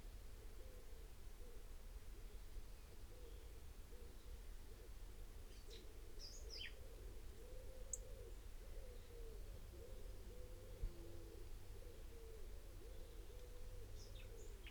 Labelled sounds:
Eurasian Blackcap (Sylvia atricapilla)
- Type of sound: song